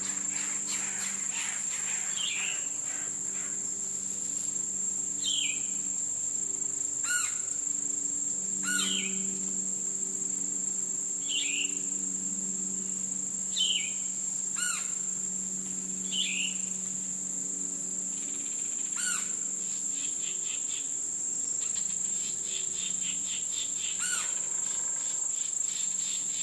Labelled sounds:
Red-headed Woodpecker (Melanerpes erythrocephalus)